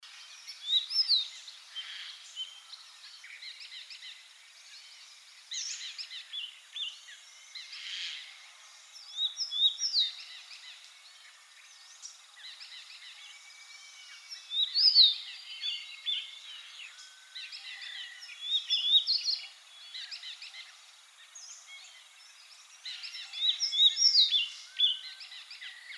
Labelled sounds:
Grey Bush Chat (Saxicola ferreus)
- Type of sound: song
- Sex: male
- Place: east of Ho Tuyen Lam Lake, Dalat Plateau, Lam Ha District, Lâm Đồng, Vietnam
- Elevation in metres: 1500
- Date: 2014-03-09 07:10